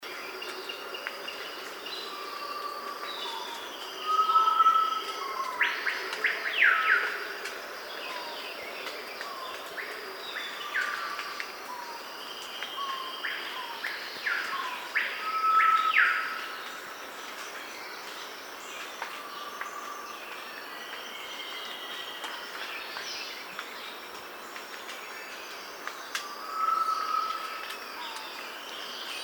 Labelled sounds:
Grey Tinamou (Tinamus tao)
- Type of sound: song
- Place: Serra dos Carajás. Águas Claras, Brazil
- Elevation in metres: 550
- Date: 2005-10-26 06:45
- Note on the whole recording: terra firme forest- two birds vocalizing - for ID see discussion on XC217695 (same bird)